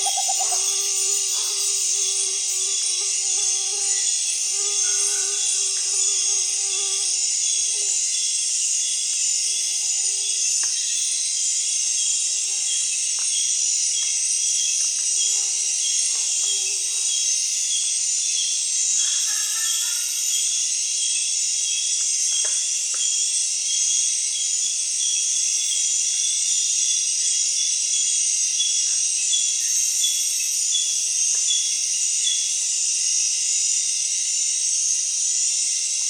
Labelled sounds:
Rufous Potoo (Nyctibius bracteatus)
- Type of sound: song